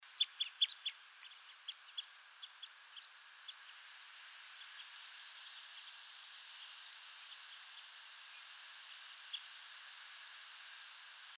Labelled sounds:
Cassia Crossbill (Loxia sinesciuris)
- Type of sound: flight call
- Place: Diamondfield Jack Campground, South Hills, Sawtooth National Forest, Cassia County, Idaho, United States
- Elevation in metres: 2100
- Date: 2018-06-14 07:06
- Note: four birds in flight